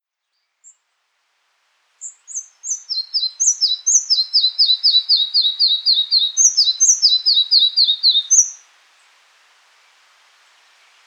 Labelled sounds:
Red-breasted Flycatcher (Ficedula parva)
- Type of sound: song
- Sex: male
- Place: Arnhem, Arnhem, Gelderland, Netherlands
- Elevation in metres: 50
- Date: 2018-05-21 12:42
- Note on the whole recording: Loud and Clear, fully adult male